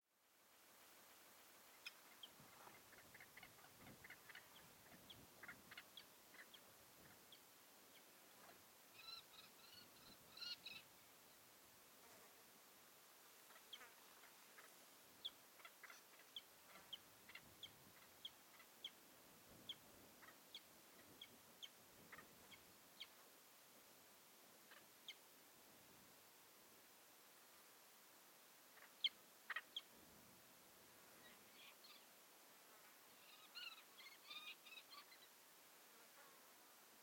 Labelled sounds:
Peregrine Falcon (Falco peregrinus)
- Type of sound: call, flight call
- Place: Cabranosa, Sagres, Vila do Bispo, Faro, Portugal
- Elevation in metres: 60
- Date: 2021-10-24 08:30